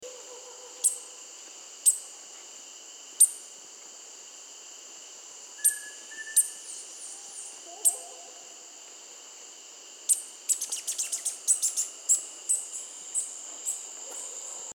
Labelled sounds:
Green-and-gold Tanager (Tangara schrankii)
- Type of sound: call
- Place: Plataforma, San Martin, Peru
- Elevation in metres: 1600
- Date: 2013-09-21 10:17
- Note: Fast calls in flight. High-pass <300 Hz, volume up